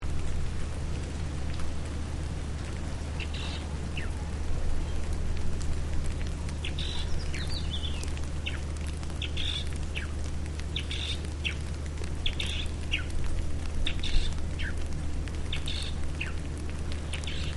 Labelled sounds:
San Cristobal Mockingbird (Mimus melanotis)
- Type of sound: song
- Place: Puerto Baquerizo Moreno, Galapagos, Ecuador
- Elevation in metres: 5
- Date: 2011-04-08 09:45
- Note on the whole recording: Extended cut from beginning of a lengthy song bout. Considerable noise on the beach where the bird was perched in an acacia-like tree - pounding surf, rain falling on the sand and the roof I was under, bandsaws at a construction site across the street, passing dump trucks. Still, the song is audible and the bird persisted throughout